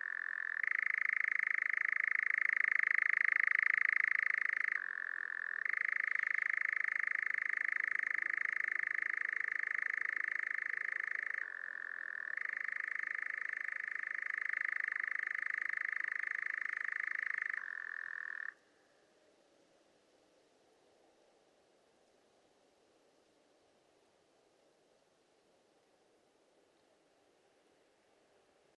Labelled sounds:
European Nightjar (Caprimulgus europaeus)
- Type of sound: song